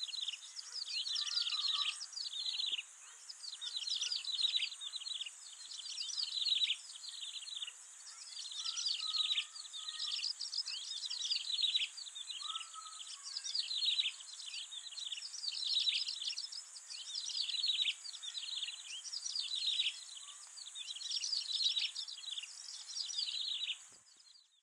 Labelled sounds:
Yellow-bellied Prinia (Prinia flaviventris)
- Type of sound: song